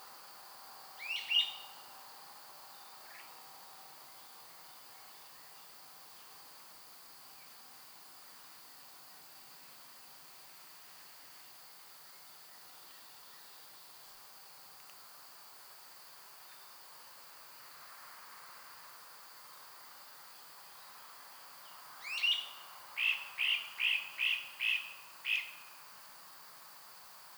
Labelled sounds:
Great Crested Flycatcher (Myiarchus crinitus)
- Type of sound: song
- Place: Norfolk (near Ungers Corner), Haldimand County, Ontario, Canada
- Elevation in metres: 220
- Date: 2023-05-22 17:00